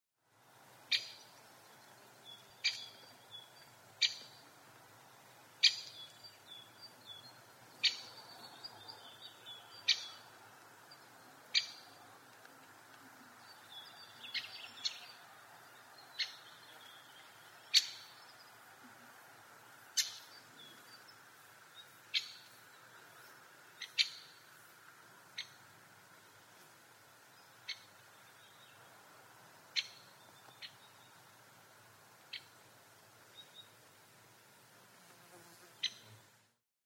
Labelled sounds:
Great Spotted Woodpecker (Dendrocopos major)
- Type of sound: call
- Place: Sweden Hummelsvedjan, Uppland, Sweden
- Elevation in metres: 50
- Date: 2011-06-28 08:00